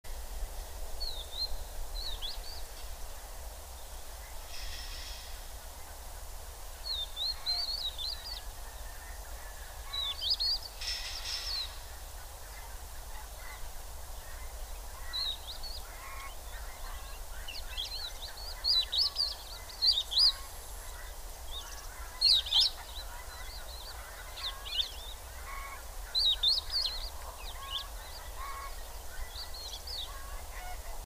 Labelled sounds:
Crested Lark (Galerida cristata)
- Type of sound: flight call
- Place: espartinas, sevilla, andalucía, Spain
- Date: 2017-01-13